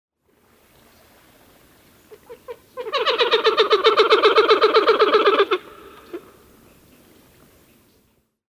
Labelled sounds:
Pied-billed Grebe (Podilymbus podiceps)
- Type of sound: call
- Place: Peña Blanca Lake, Arizona, United States
- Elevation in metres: 1200
- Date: 2018-01-09 08:36